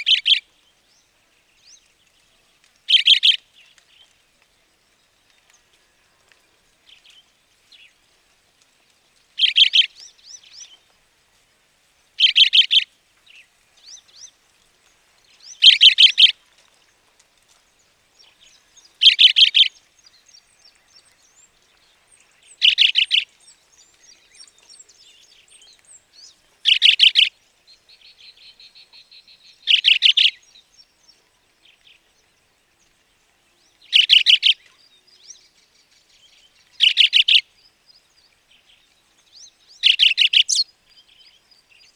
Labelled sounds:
Sahel Bush Sparrow (Gymnoris dentata)
- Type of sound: song